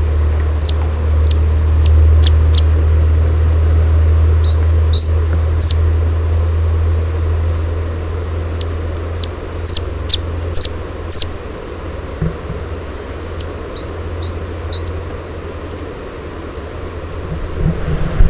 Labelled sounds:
Scaly-breasted Hummingbird (Phaeochroa cuvierii)
- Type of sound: song